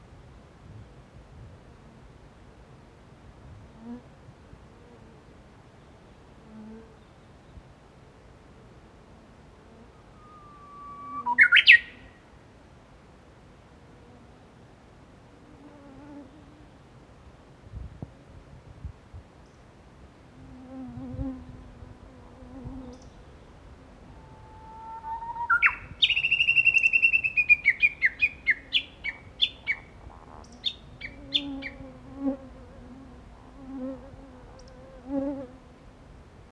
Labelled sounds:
Japanese Bush Warbler (Horornis diphone)
- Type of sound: song